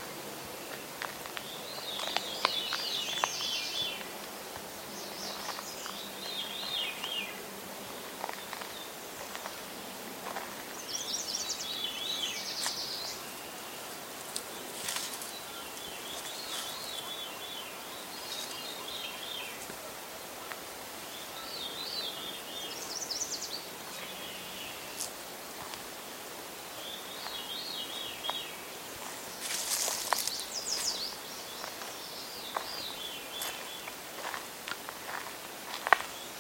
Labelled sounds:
Veery (Catharus fuscescens)
- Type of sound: song